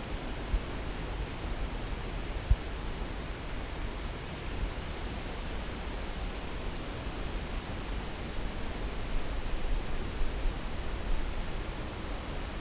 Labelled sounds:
Hooded Warbler (Setophaga citrina)
- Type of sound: call